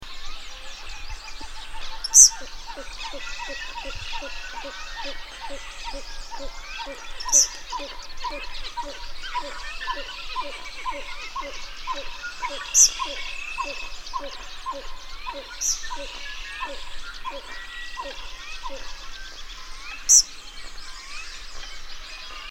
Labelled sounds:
Pied-billed Grebe (Podilymbus podiceps)
- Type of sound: call, song
- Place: 3 km south of Fishing Lake, SK, Canada
- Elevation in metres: 3
- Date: 2013-05-28 04:58